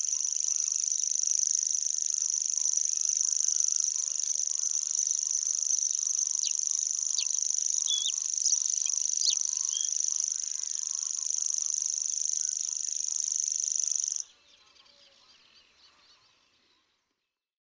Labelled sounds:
Common Grasshopper Warbler (Locustella naevia)
- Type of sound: song